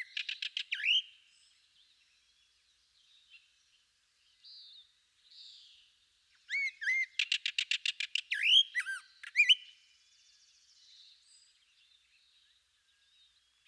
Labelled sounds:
Blue Mockingbird (Melanotis caerulescens)
- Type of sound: song